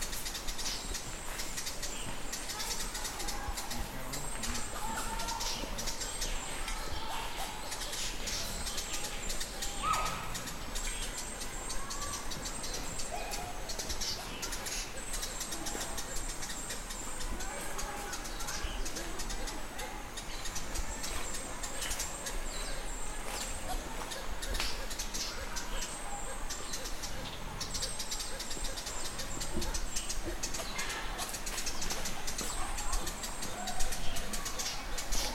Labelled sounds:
Buff-breasted Wren (Cantorchilus leucotis)
- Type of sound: alarm call
- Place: Quebrada Valencia, Guachaca river, Santa Marta, Magdalena, Colombia
- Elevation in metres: 120
- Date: 2017-01-04 08:00
- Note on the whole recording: same pair as XC387283